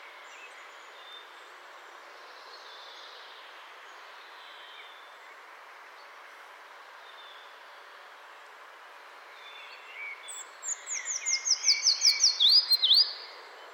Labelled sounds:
Red-breasted Flycatcher (Ficedula parva)
- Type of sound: song